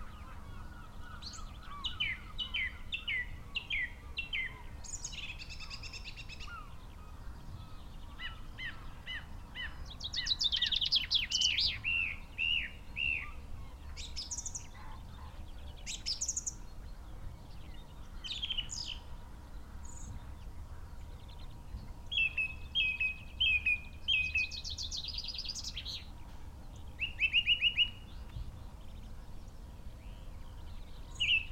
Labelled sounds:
Common Chaffinch (Fringilla coelebs)